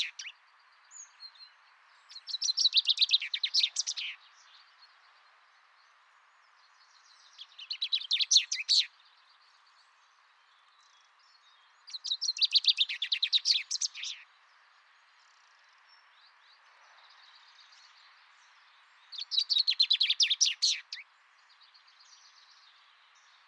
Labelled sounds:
Common Chaffinch (Fringilla coelebs)
- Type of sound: song